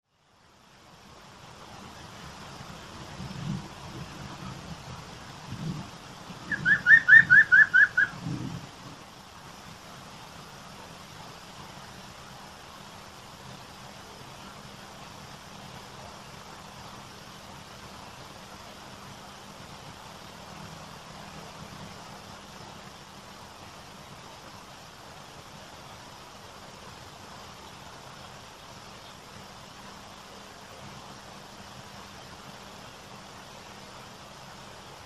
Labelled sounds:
European Green Woodpecker (Picus viridis)
- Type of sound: call
- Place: Lippitte, Strelcha, Pazardzhik Province, Bulgaria
- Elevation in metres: 480
- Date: 2016-02-02 16:48